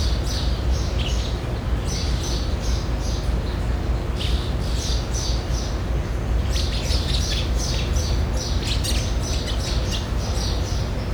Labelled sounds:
Palmchat (Dulus dominicus)
- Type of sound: call